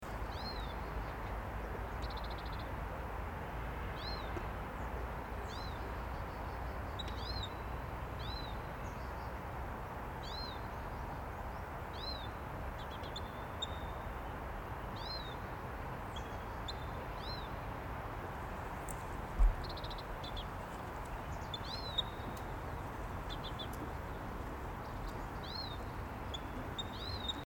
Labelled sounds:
Grey-capped Greenfinch (Chloris sinica)
- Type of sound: call
- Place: Olympic Park, Beijing, China
- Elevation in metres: 40
- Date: 2022-03-25 08:00